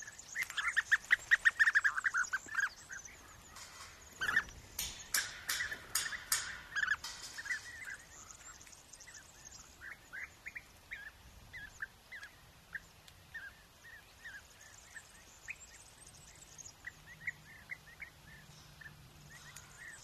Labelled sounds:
European Bee-eater (Merops apiaster)